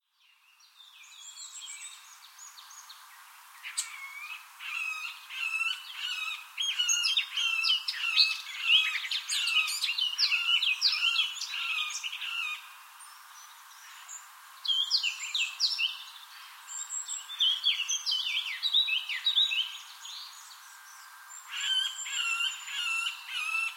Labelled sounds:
Middle Spotted Woodpecker (Dendrocoptes medius)
- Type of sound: song
- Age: adult
- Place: Arrondissement de Poitiers (near Ligugé), Vienne, Nouvelle-Aquitaine, France
- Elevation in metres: 120
- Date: 2006-04-03 08:00
- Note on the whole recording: Bois de Givray